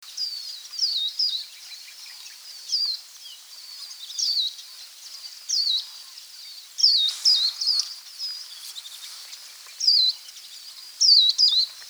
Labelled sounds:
Abyssinian White-eye (Zosterops abyssinicus)
- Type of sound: call
- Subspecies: arabs
- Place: Wadi Darbat, Dhofar, Oman
- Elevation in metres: 280
- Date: 2018-01-28 12:00